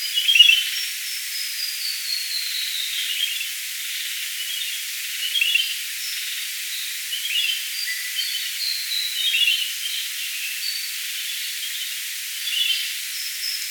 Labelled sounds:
Dapple-throat (Arcanator orostruthus)
- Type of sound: song
- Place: Suni camp, Chita Forest, southern Udzungwa Scarp, Tanzania
- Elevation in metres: 1502
- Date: 2019-07-15 12:48